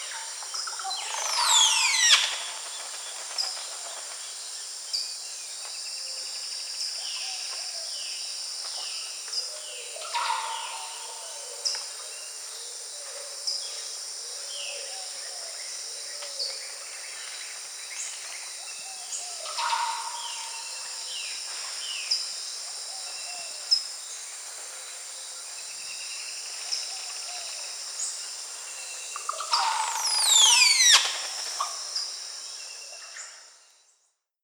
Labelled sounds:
Crested Oropendola (Psarocolius decumanus)
- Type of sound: song